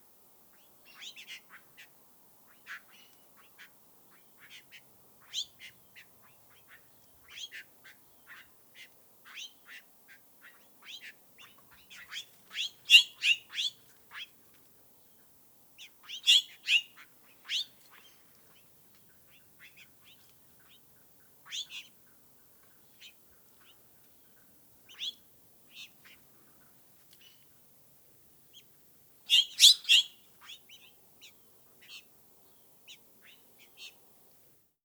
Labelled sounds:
Mexican Jay (Aphelocoma wollweberi)
- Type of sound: call